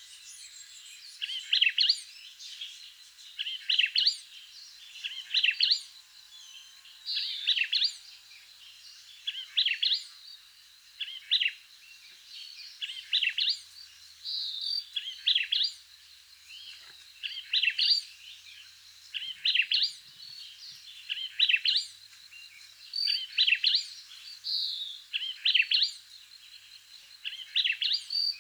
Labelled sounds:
Slaty Vireo (Vireo brevipennis)
- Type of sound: song